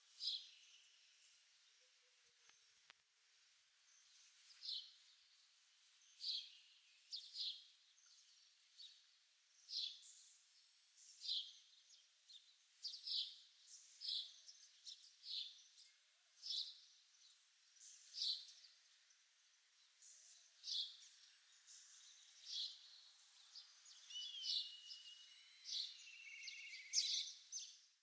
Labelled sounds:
House Sparrow (Passer domesticus)
- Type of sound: call